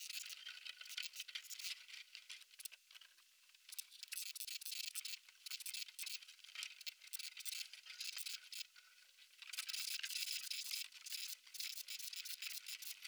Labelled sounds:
Ligurian Alpine Bush-cricket (Anonconotus ligustinus)
- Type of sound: courtship song